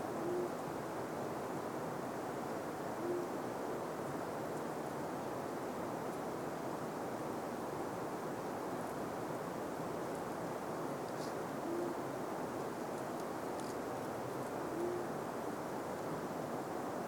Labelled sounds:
Long-eared Owl (Asio otus)
- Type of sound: song